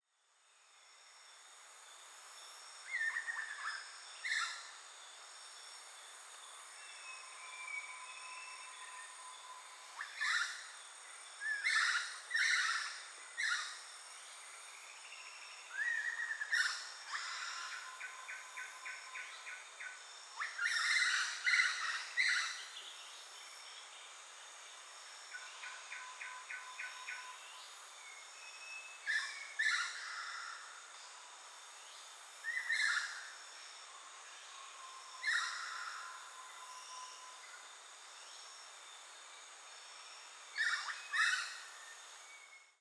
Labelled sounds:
Great Slaty Woodpecker (Mulleripicus pulverulentus)
- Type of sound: call, flight call
- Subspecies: pulverulentus
- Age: adult
- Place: Mersing (near Kahang), Johor, Malaysia
- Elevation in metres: 260
- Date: 2022-07-31 09:30